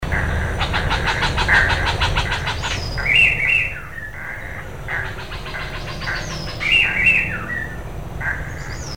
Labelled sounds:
Sooty Ant Tanager (Habia gutturalis)
- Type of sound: call
- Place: Estacion La Pradera (parte alta), Municipio Don Matias, Antioquia, Colombia
- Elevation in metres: 1550
- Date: 2000-06-19 10:41